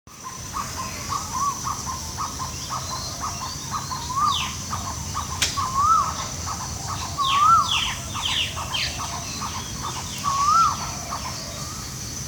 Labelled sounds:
Asian Barred Owlet (Glaucidium cuculoides)
- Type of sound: call
- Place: Tambon Sai Ma, Amphoe Mueang Nonthaburi, Chang Wat Nonthaburi, Thailand
- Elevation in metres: 10
- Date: 2018-01-19 08:30